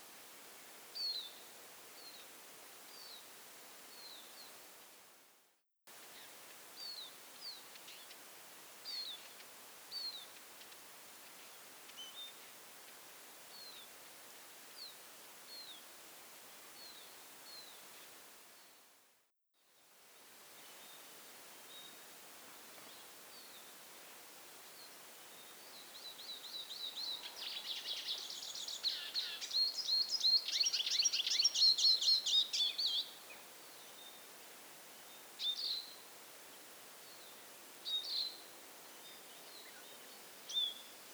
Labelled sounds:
Eurasian Siskin (Spinus spinus)